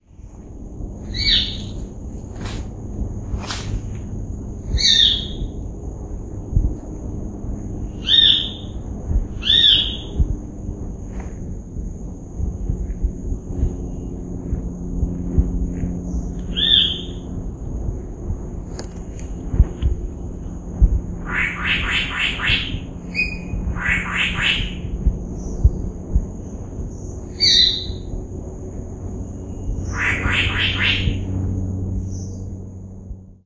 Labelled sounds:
Crow-billed Drongo (Dicrurus annectens)
- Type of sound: call
- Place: Central Catchment Nature Reserve, Singapore
- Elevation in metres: 60
- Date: 2014-01-14 09:00